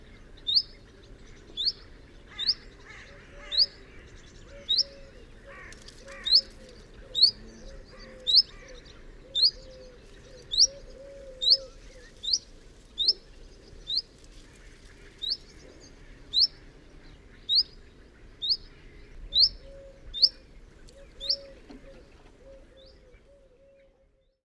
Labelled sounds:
Common Chiffchaff (Phylloscopus collybita)
- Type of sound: call
- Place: Chassey, Côte-d'Or, Bourgogne-Franche-Comté, France
- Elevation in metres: 311
- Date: 2018-09-02 10:12
- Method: in the hand